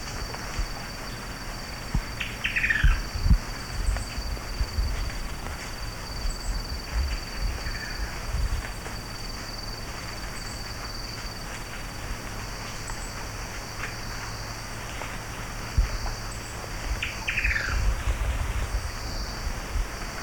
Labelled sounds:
Ruddy Tody-Flycatcher (Poecilotriccus russatus)
- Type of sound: song?
- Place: La Escalera, Sierra de Lema, Bolívar, Venezuela
- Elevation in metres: 1300
- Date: 1994-07-13